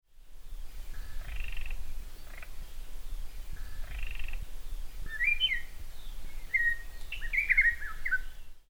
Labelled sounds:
Chorister Robin-Chat (Cossypha dichroa)
- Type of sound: song
- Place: Eweni, Champagne Castle, Drakensberg, KwaZulu-Natal, South Africa
- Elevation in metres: 1500
- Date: 2013-11-21 08:30
- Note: The low, growling 'ratchet-call' of this species, often heard in isolation, especially at dusk. Clip edited to remove long silences